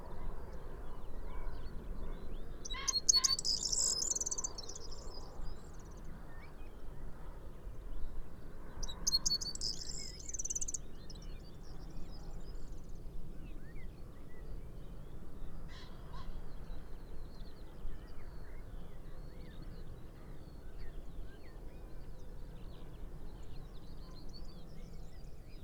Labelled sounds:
Corn Bunting (Emberiza calandra)
- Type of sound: song
- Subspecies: calandra
- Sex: male
- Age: adult
- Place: Ryedale District (near West Lutton), North Yorkshire, England, United Kingdom
- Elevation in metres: 90
- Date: 2022-04-11 08:53